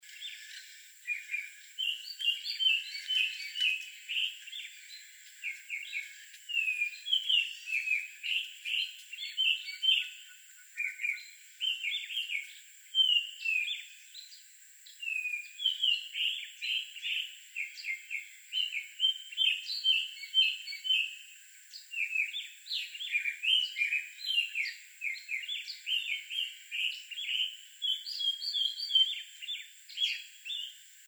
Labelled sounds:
Bearded Scrub Robin (Cercotrichas quadrivirgata)
- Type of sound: song
- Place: Hoedspruit, Mopani, Limpopo, South Africa
- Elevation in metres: 500
- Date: 2017-01-31 06:30